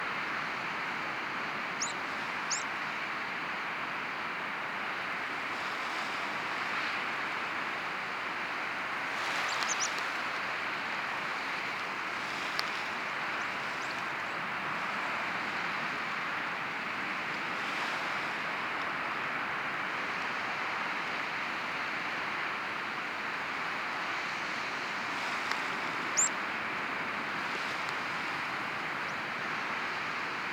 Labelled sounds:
European Rock Pipit (Anthus petrosus)
- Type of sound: flight call
- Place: Île-de-Sein, Finistère, Bretagne, France
- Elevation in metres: 0
- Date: 2019-10-09 09:00